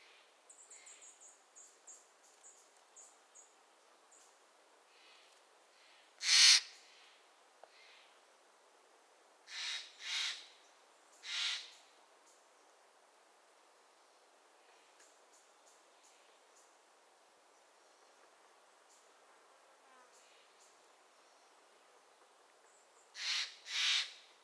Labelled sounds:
Steller's Jay (Cyanocitta stelleri)
- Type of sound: call